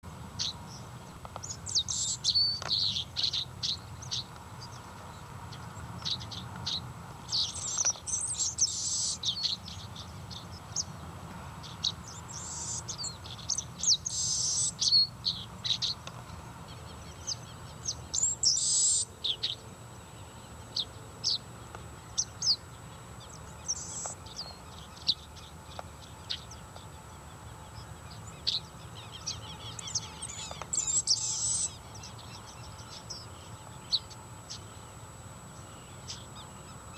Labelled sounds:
White-browed Blackbird (Leistes superciliaris)
- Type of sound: call, song
- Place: Hidráulica - Capão do Leão, Rio Grande do Sul, Brazil
- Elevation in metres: 30
- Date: 2007-06-17 11:03